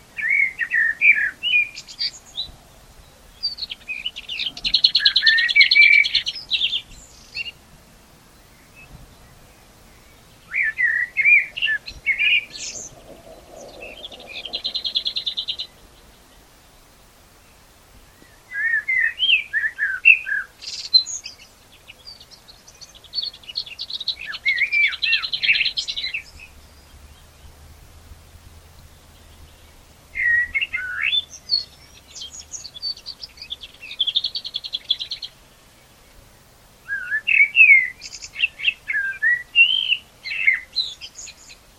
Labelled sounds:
Common Blackbird (Turdus merula)
- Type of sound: song